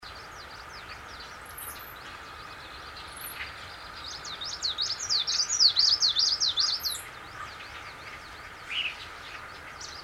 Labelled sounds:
Two-barred Warbler (Phylloscopus plumbeitarsus)
- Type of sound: song
- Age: adult
- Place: Beijing, Bei Jing Shi, China
- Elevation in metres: 40
- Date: 2022-05-20 07:18